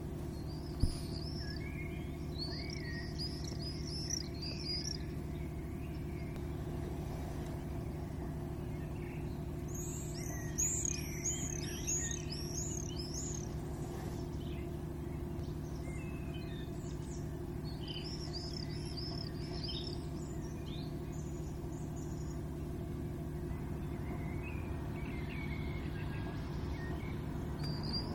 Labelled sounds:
Common Swift (Apus apus)
- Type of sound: call, song
- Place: Uetze Schulzentrum (near Uetze), Niedersachsen, Germany
- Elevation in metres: 50
- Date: 2021-05-17 21:00
- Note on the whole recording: Tascam DR-05X - recording not modified. Recorded at nesting site which is located under a window bench of the local community adminstration building. Calls are all from birds in the nest, not from flying birds